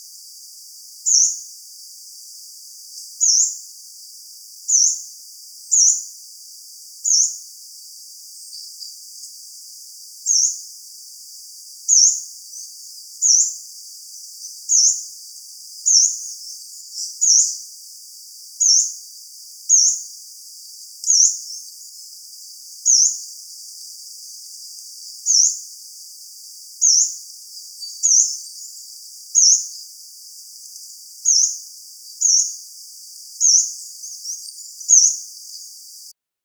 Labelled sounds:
Yellow-browed Warbler (Phylloscopus inornatus)
- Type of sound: call
- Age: adult
- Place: Tambon Lam Pho, Amphoe Bang Bua Thong, Chang Wat Nonthaburi, Thailand
- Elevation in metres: 0
- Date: 2021-01-19 09:00